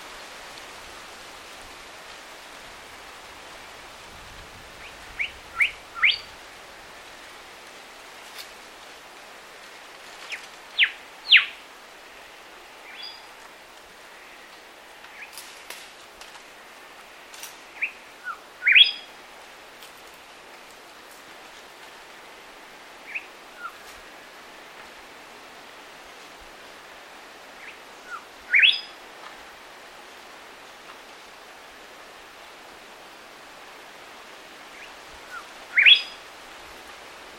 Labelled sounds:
Yellow-throated Whistler (Pachycephala macrorhyncha)
- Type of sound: song